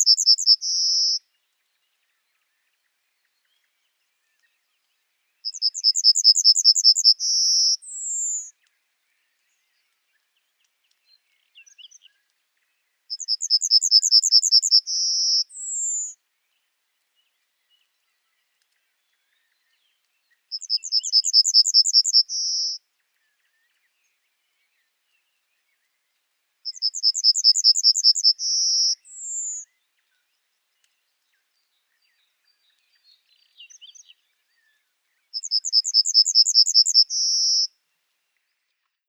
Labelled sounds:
Yellowhammer (Emberiza citrinella)
- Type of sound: song